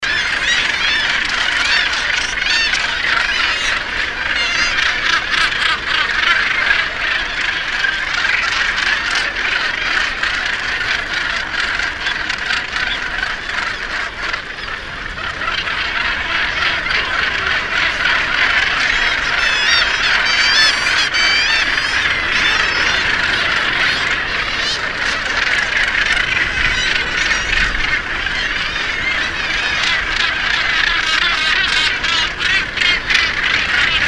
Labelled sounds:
Northern Gannet (Morus bassanus)
- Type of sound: call, flight call
- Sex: female, male
- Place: Bempton, East Riding of Yorkshire, England, United Kingdom
- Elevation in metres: 40
- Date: 2011-04-09 06:10
- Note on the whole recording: Gannet colony soundscape at RSPB Bempton Cliffs... parabolic ... only mainland breeding colony in England ... be grateful this hasn't got aroma vision